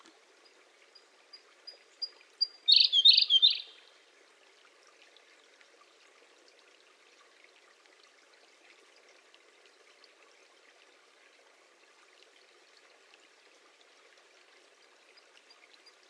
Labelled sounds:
Siberian Blue Robin (Larvivora cyane)
- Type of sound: song
- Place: Irkutsky District, Irkutskaya oblast, Russian Federation
- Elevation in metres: 550
- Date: 2019-06-17 21:00